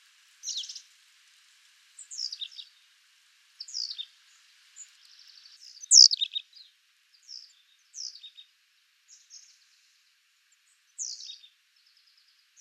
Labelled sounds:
Mexican Chickadee (Poecile sclateri)